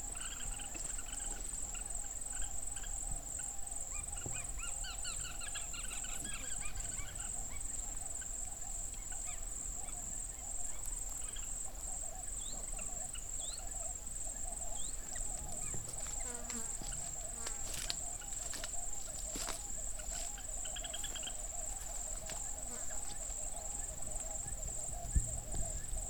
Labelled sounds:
Red-throated Bee-eater (Merops bulocki)
- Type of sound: call